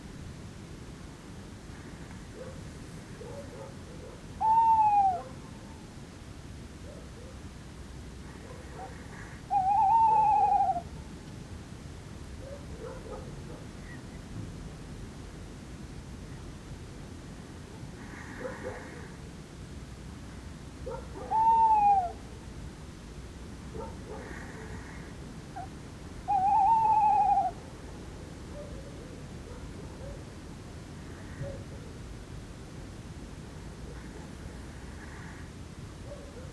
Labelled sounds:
Tawny Owl (Strix aluco)
- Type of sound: song